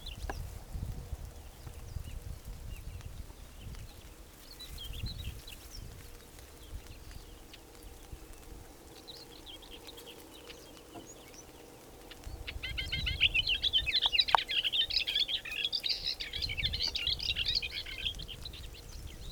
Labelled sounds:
Booted Warbler (Iduna caligata)
- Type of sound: song